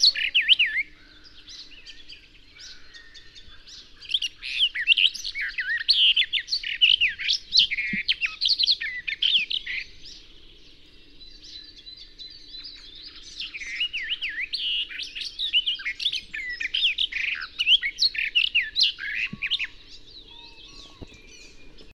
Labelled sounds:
Barred Warbler (Curruca nisoria)
- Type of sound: song